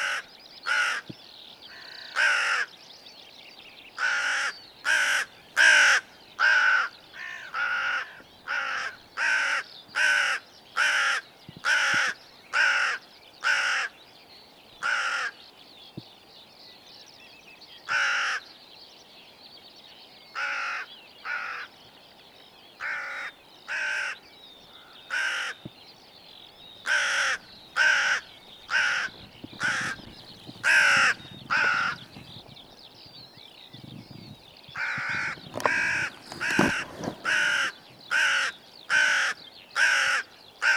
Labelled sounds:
Hooded Crow (Corvus cornix)
- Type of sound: alarm call